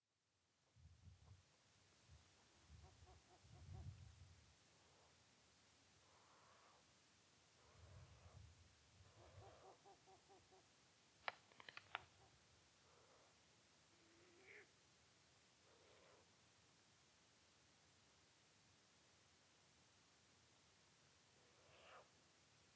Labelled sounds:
Dusky Grouse (Dendragapus obscurus)
- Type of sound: call
- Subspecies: richardsonii
- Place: Yukon, Unorganized, Yukon, Yukon Territory, Canada
- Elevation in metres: 1600
- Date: 2017-06-10 4:45
- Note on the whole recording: Presumed to be an agonistic interaction between a Male and Female bird. Includes a short flutter flight and a lot of hisses